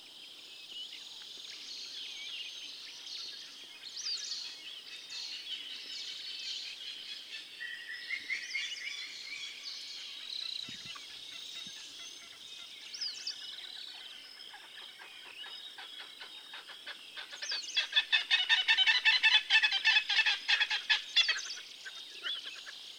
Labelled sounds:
Hildebrandt's Spurfowl (Pternistis hildebrandti)
- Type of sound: call